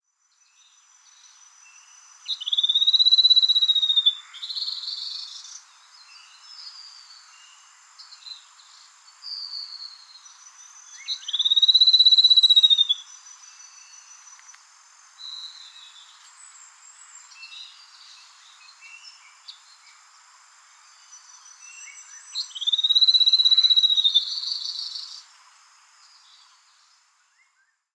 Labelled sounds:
Grey-throated Babbler (Stachyris nigriceps)
- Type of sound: song
- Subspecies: davisoni
- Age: adult
- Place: Gohtong Jaya, Pahang, Malaysia
- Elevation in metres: 950
- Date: 2023-08-17 08:30